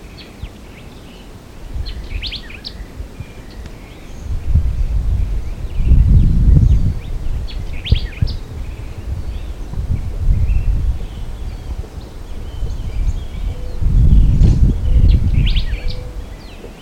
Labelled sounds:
White-eyed Vireo (Vireo griseus)
- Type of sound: song